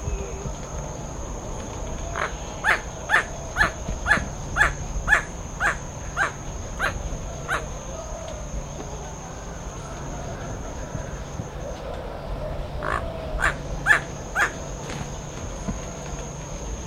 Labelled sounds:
Blue-throated Toucanet (Aulacorhynchus caeruleogularis)
- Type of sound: call